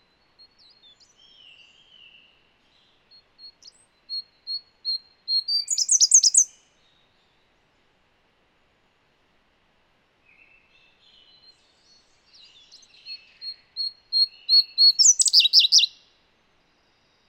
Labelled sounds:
Indian Blue Robin (Larvivora brunnea)
- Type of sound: song